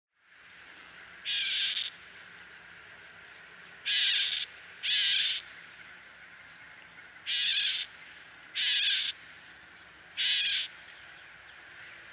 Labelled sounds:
House Wren (Troglodytes aedon)
- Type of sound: call
- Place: Viera Wetlands, Florida, United States
- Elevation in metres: 10
- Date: 2014-03-03 09:46